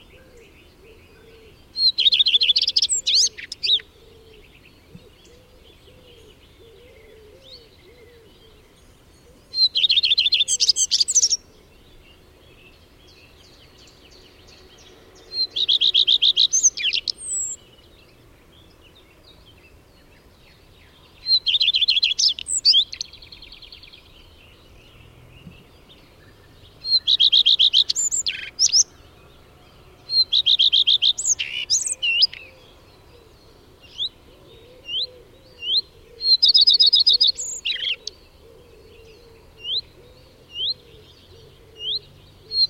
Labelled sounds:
Common Redstart (Phoenicurus phoenicurus)
- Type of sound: song